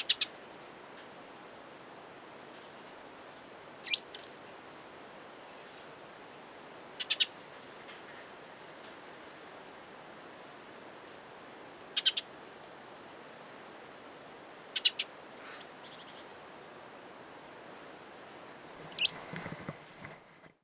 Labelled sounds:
Eurasian Tree Sparrow (Passer montanus)
- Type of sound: call